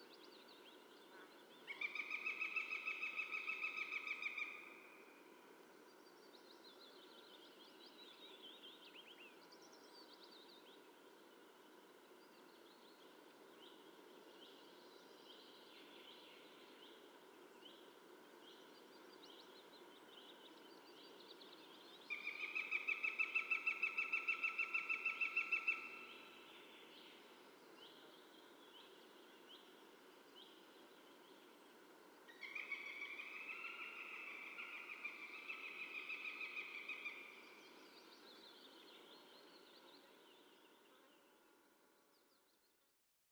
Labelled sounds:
Northern Goshawk (Accipiter gentilis)